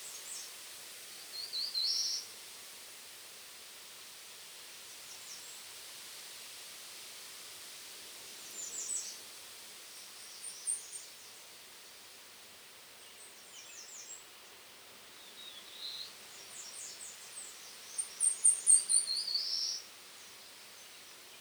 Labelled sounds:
Blackpoll Warbler (Setophaga striata)
- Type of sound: song